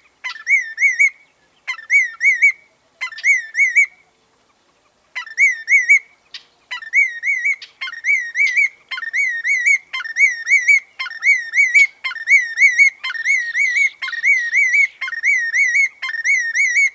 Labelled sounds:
Willet (Tringa semipalmata)
- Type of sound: song